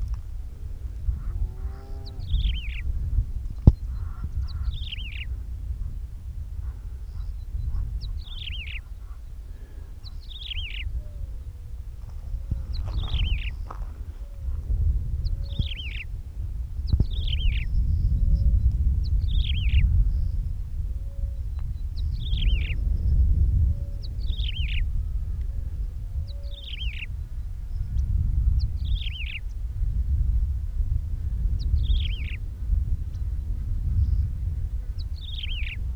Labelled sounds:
Levaillant's Cisticola (Cisticola tinniens)
- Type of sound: call
- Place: Uitkoms, Hagesdam area, Bloemfontein, South Africa
- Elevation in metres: 1300
- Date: 2023-10-07 09:00